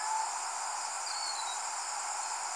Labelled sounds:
Killdeer (Charadrius vociferus)
- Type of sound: nocturnal flight call
- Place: Privanzas Los Mochis Ahome, Sinaloa, Mexico
- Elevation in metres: 10
- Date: 2019-08-12 00:00
- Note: 21 c microphone